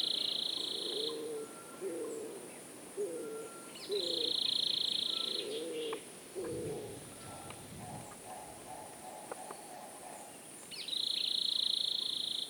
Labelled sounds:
Chestnut-throated Apalis (Apalis porphyrolaema)
- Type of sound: song